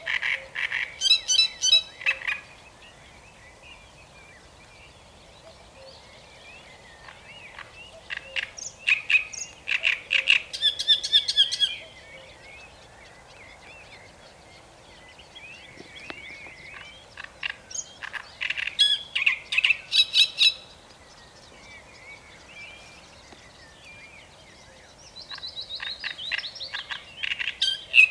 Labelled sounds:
Great Reed Warbler (Acrocephalus arundinaceus)
- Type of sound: song